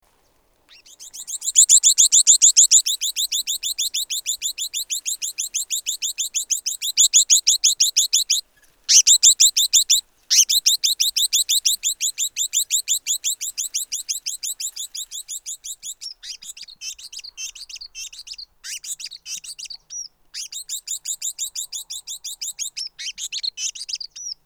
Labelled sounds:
Timberline Wren (Thryorchilus browni)
- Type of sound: call, song
- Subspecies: basultoi
- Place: Cerro de la Muerte, Costa Rica
- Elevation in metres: 3300
- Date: 2011-02-06 08:00